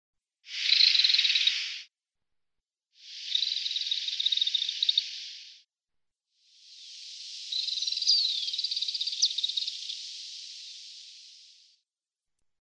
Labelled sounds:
Bogota Rail (Rallus semiplumbeus)
- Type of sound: song
- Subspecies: semiplumbeus
- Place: Finca El Emporio (represa), Villa de Leyva, Boyaca, Colombia
- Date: 2002-06-04
- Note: Three cuts, same individual? Each 20 minutes and more too